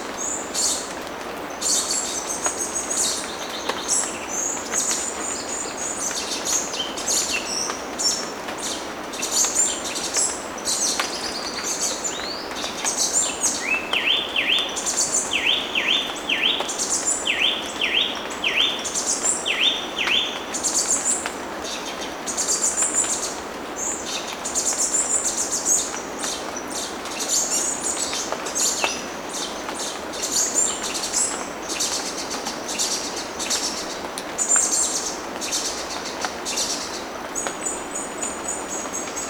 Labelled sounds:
Ochre-breasted Tanager (Chlorothraupis stolzmanni)
- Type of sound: song